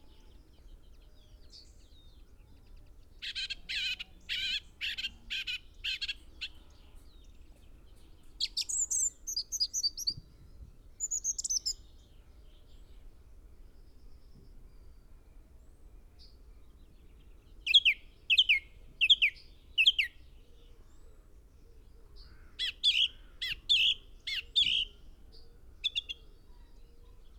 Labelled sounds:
Song Thrush (Turdus philomelos)
- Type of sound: song